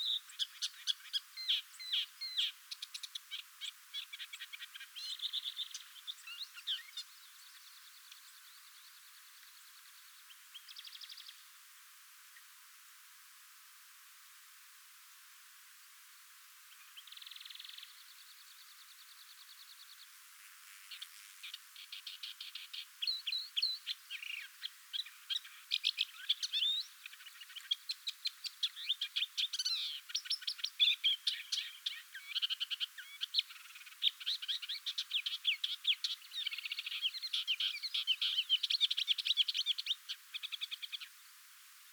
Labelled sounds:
Barn Swallow (Hirundo rustica)
- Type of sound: song